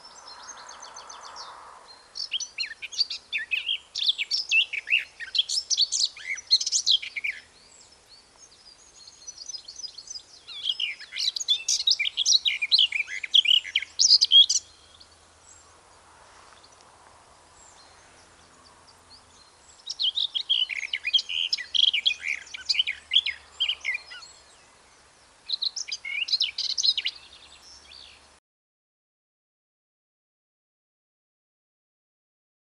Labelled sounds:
Garden Warbler (Sylvia borin)
- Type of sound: song